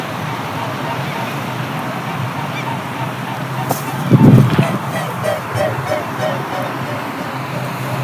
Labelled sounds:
Mute Swan (Cygnus olor)
- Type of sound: wing beats
- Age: adult
- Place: Scretan Burn, Highland Council, Scotland, United Kingdom
- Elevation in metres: 40
- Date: 2020-04-28 19:00
- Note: Swan recorded flying overhead near to a pond with a resident female on at least 3 eggs